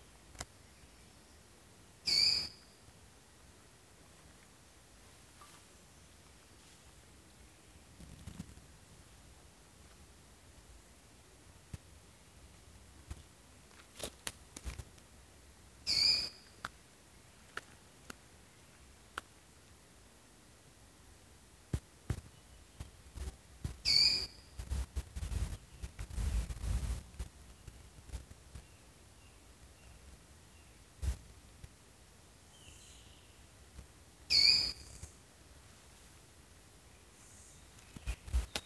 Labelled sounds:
Brown-banded Antpitta (Grallaria milleri)
- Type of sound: call